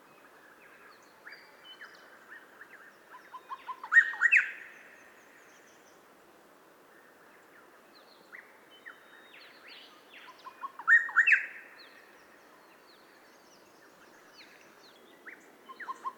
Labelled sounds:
Grey Shrikethrush (Colluricincla harmonica)
- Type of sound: song